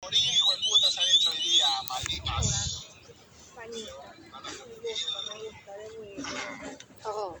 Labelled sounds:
Great-tailed Grackle (Quiscalus mexicanus)
- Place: Crucita (near San Jacinto), Cantón de Portoviejo, Manabí, Ecuador
- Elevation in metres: 0
- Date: 2022-08-27 09:22